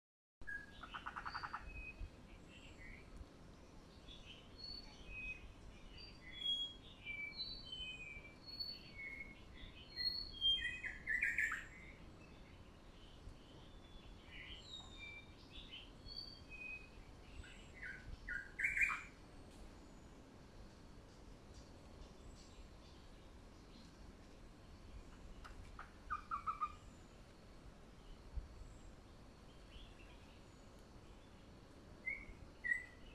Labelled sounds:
Western Nicator (Nicator chloris)
- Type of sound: song
- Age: adult
- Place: Mambah-Kaba, Margibi, Liberia
- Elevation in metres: 10
- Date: 2022-02-13 08:00